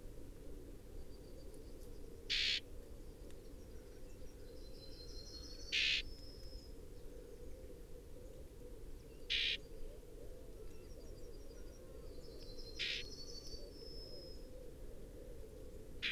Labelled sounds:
Common Whitethroat (Curruca communis)
- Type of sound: call